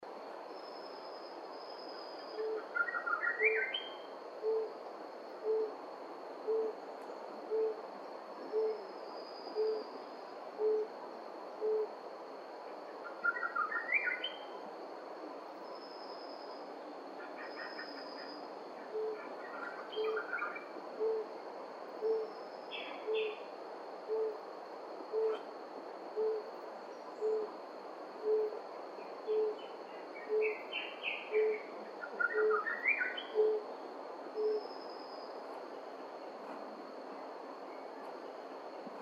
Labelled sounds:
Hairy-breasted Barbet (Tricholaema hirsuta)
- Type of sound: song
- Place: Buhoma, Bwindi Impenetrable Forest, Uganda
- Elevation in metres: 1500
- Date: 2015-03-01 08:30